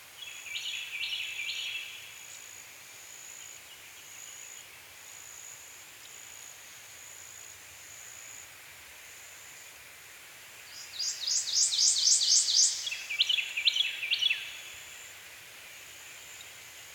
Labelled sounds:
Prothonotary Warbler (Protonotaria citrea)
- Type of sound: song